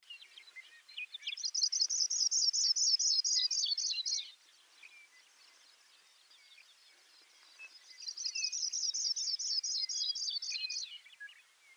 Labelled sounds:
Sprague's Pipit (Anthus spragueii)
- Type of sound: flight song
- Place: Grasslands National Park of Canada (near Val Marie), Division No. 4, Saskatchewan, Canada
- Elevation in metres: 800
- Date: 2014-06-07 07:12
- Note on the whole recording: in high, circling flight, again seem to be two birds; second recording of this (these) birds